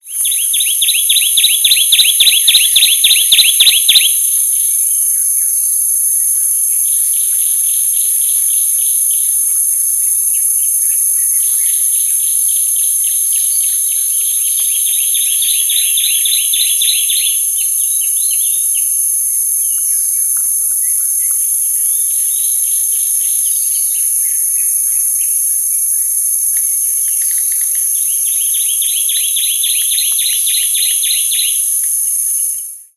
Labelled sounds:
Evergreen Forest Warbler (Bradypterus lopezi)
- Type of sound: song
- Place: Mubwindi Swamp Trail, Rubanda, Kisoro, Western Region, Uganda
- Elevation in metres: 2000
- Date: 2018-03-15 15:30
- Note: Natural song, undergrowth of hilly primary forest